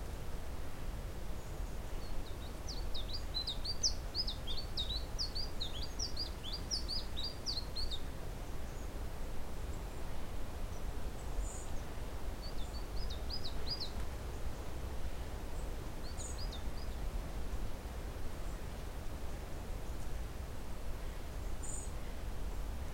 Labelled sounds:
Common Chiffchaff (Phylloscopus collybita)
- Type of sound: song